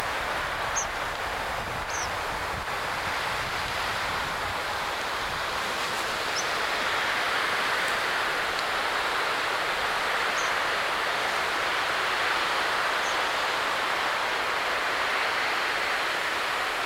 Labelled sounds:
Tree Pipit (Anthus trivialis)
- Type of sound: flight call
- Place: Ribe, Esbjerg Municipality, Region of Southern Denmark, Denmark
- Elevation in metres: 0
- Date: 2020-10-03 12:00